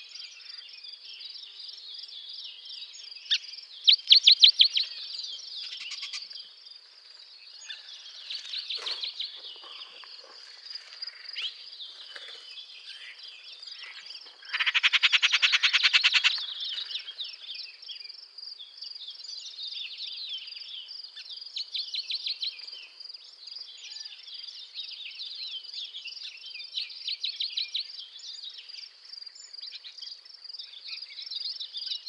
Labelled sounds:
Bullock's Oriole (Icterus bullockii)